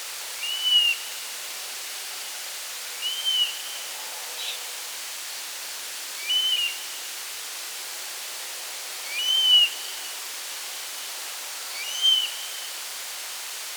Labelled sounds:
Eurasian Stone-curlew (Burhinus oedicnemus)